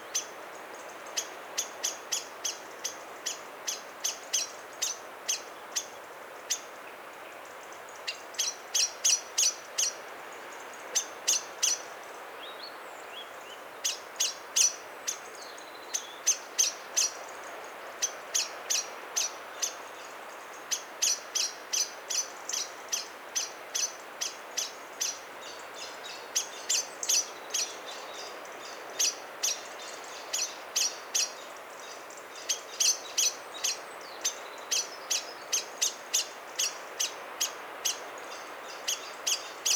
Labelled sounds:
Common Blackbird (Turdus merula)